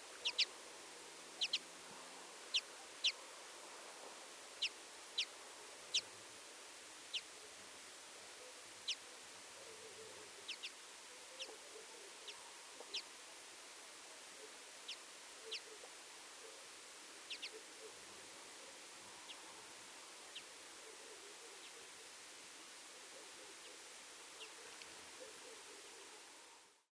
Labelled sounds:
Twite (Linaria flavirostris)